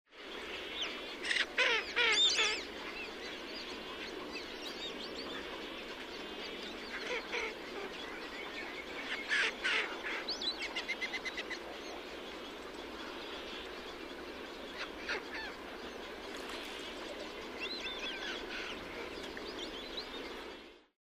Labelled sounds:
Red-billed Teal (Anas erythrorhyncha)
- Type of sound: call
- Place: Tsarasaotra park, Antananarivo, Madagascar
- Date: 2012-10-15 08:00